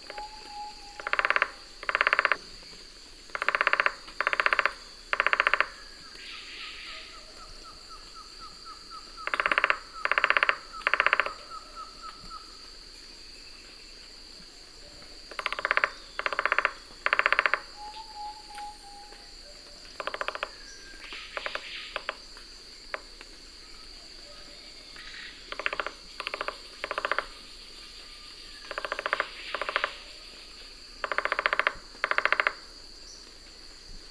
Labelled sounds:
Rufous-breasted Piculet (Picumnus rufiventris)
- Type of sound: drumming